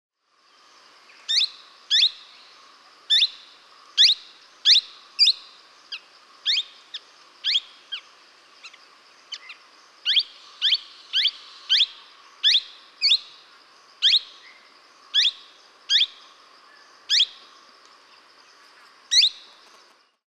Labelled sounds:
Plum-headed Parakeet (Psittacula cyanocephala)
- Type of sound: call
- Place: Thekkady--Bamboo Grooves, Kumily Thekkady Road, Idukki County, Kerala, India
- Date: 2017-04-12 16:30